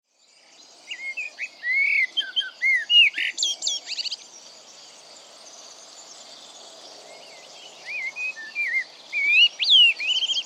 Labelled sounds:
Common Blackbird (Turdus merula)
- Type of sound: song
- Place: Castelo de Monterrei, Verín, Galicia, Spain
- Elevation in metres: 500
- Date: 2022-05-13 21:30
- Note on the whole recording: A male perched on the castle wall